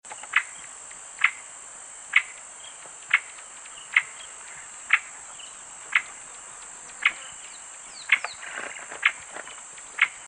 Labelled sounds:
Brown-crowned Tchagra (Tchagra australis)
- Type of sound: call
- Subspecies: rhodesiensis
- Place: Mahango Game Park, Namibia
- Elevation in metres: 1000
- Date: 2009-11-20 17:02